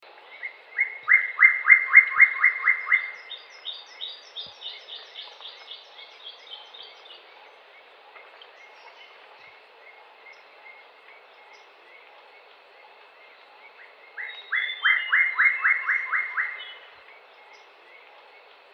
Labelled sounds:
Black Pitohui (Melanorectes nigrescens)
- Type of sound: song
- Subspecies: nigrescens
- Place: Arfak Mountains, Indonesia
- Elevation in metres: 1600
- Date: 2009-08-09